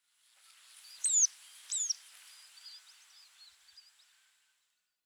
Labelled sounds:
Red-throated Pipit (Anthus cervinus)
- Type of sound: flight call
- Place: Donkoi, Vientiane Prefecture, Laos
- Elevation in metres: 160
- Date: 2022-01-23 07:30